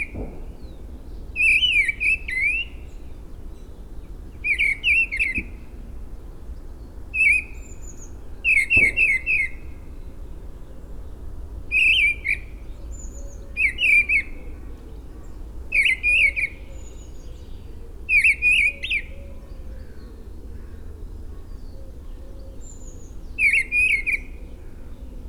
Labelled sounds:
Mistle Thrush (Turdus viscivorus)
- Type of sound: song